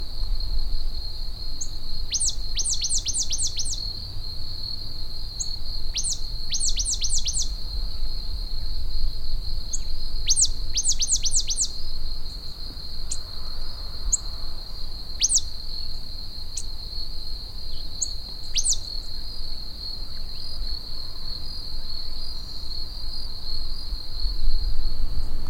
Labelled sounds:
Bridled Sparrow (Peucaea mystacalis)
- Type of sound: song
- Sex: male
- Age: adult
- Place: Tlalixtac de Cabrera, Tlalixtac de Cabrera, Oaxaca, Mexico
- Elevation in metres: 1700
- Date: 2007-05-25 07:00